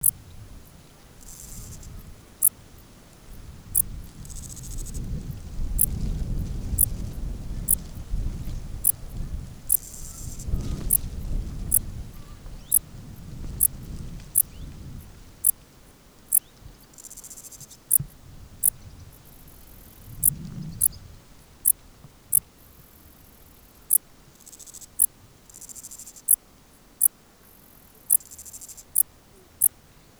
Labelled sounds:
Dark Bush-cricket (Pholidoptera griseoaptera)
- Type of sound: calling song
- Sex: male
- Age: adult
- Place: Bretagne, Crozon, E. Bouis, France
- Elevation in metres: 25
- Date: 1992-07-26 18:00
- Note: 1 exx., in achtergrond 'storings'geluid v. PGRIS, social: m